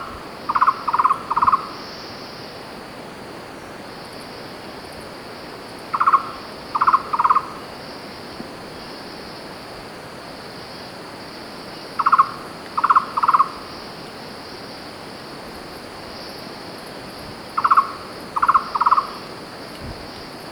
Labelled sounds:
Flame-fronted Barbet (Psilopogon armillaris)
- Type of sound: song